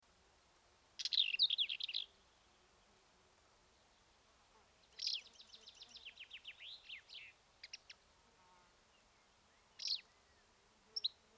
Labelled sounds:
Western Black-eared Wheatear (Oenanthe hispanica)
- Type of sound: canto com algumas imitações de Linaria cannabina e de Carduelis carduelis, song
- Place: São Facundo e Vale das Mós, Abrantes, Santarém, Portugal
- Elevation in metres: 190
- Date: 2015-05-10 10:30